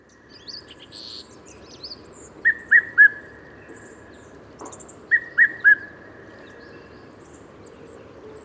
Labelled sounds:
Red-chested Cuckoo (Cuculus solitarius)
- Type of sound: song
- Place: Addis Ababa, Ethiopia
- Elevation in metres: 2300
- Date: 2023-05-04 10:30